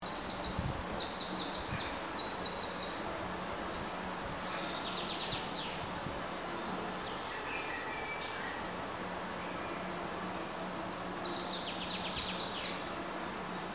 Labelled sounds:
Greenish Warbler (Phylloscopus trochiloides)
- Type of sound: song
- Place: L'vivs'ka city council (near L'viv), Lviv Oblast, Ukraine
- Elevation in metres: 320
- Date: 2018-05-24 08:30